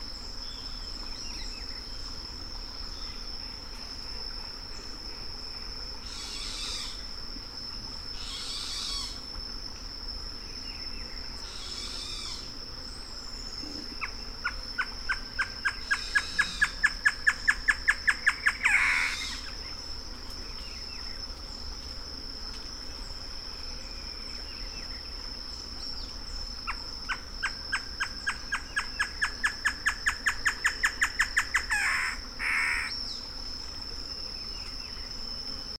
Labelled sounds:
Great Antshrike (Taraba major)
- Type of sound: song